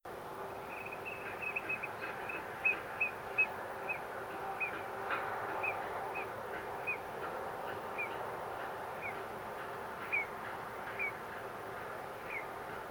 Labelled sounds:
Eurasian Dotterel (Charadrius morinellus)
- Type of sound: call, flight call
- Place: Saint-Rambert-d'Albon, Drôme, Auvergne-Rhône-Alpes, France
- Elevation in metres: 160
- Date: 2018-11-05 23:30